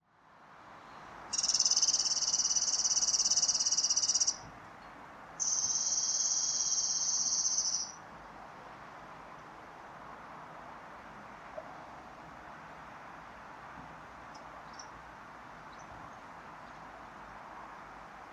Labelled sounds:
Eurasian Wren (Troglodytes troglodytes)
- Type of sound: call, song
- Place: Tenões, Braga, Portugal
- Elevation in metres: 220
- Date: 2024-04-01 19:23